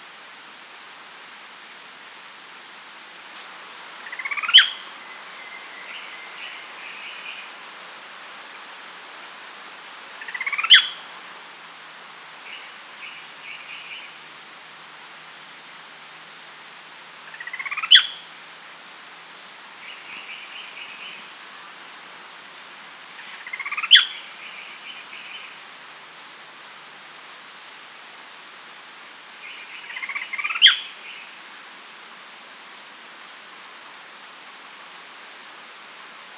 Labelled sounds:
Greyish Mourner (Rhytipterna simplex)